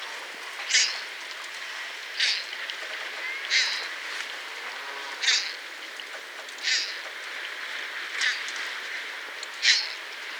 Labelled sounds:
Audouin's Gull (Ichthyaetus audouinii)
- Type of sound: call
- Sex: female, male
- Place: Cervione, Haute-Corse, Corse, France
- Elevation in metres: 0
- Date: 2019-04-11 08:00